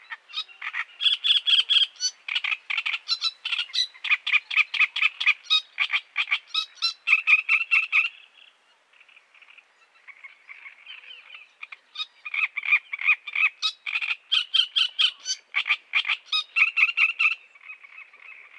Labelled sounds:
Great Reed Warbler (Acrocephalus arundinaceus)
- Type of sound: song